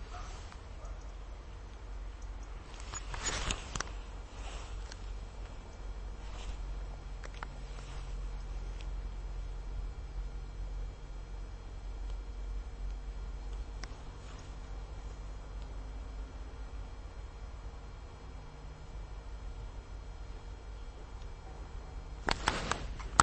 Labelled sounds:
Common Chaffinch (Fringilla coelebs)
- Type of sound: song